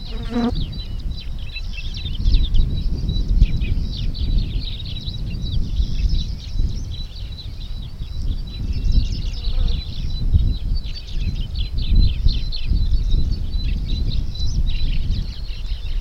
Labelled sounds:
Melodious Lark (Mirafra cheniana)